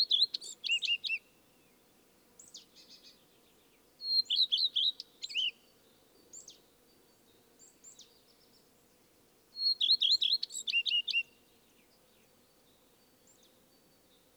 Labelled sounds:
Common Redstart (Phoenicurus phoenicurus)
- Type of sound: song